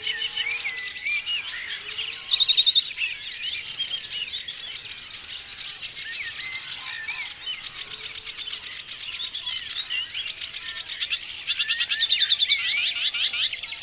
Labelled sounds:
Sedge Warbler (Acrocephalus schoenobaenus)